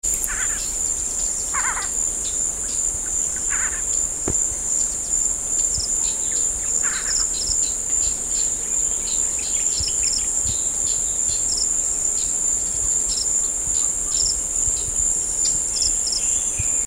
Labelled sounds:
Simple Greenbul (Chlorocichla simplex)
- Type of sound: song
- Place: Antwikwaa, Kakum National Park, Ghana
- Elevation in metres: 150
- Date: 2010-03-05